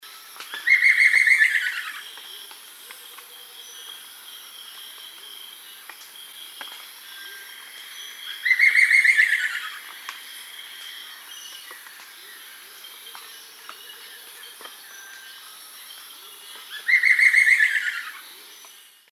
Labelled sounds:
Amazonian Barred Woodcreeper (Dendrocolaptes certhia)
- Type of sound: song
- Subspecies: juruanus
- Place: Reserva Extrativista Alto Juruá. Pedra Pintada, Brazil
- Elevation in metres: 230
- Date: 1999-09-16 05:35
- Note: Terra firme forest. Same bird as in XC91242, almost certainly after playback